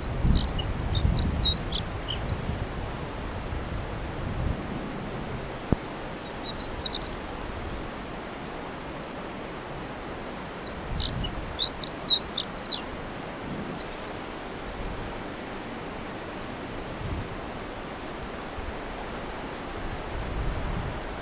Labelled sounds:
Black Redstart (Phoenicurus ochruros)
- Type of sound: song